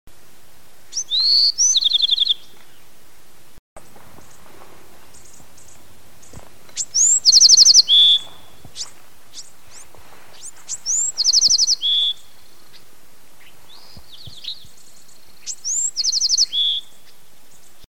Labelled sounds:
Bewick's Wren (Thryomanes bewickii)
- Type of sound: song
- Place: Mexico Cueva del Serpiente, Sierra Madre Occidental, Chihuahua, Mexico
- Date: 2007-07-16 10:00